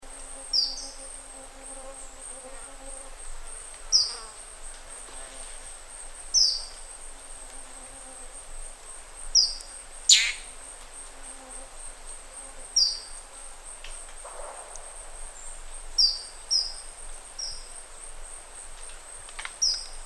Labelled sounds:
Red-headed Manakin (Ceratopipra rubrocapilla)
- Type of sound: chamado/canto/lek
- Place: Abunã - Transecto 10 - MD, Porto Velho-RO, Rondônia, Brazil
- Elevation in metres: 105
- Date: 2015-11-03 09:45